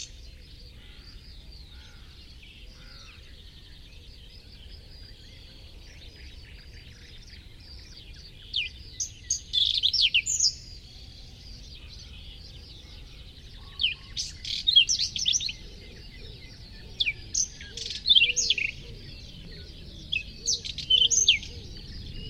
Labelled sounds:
Whinchat (Saxicola rubetra)
- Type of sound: song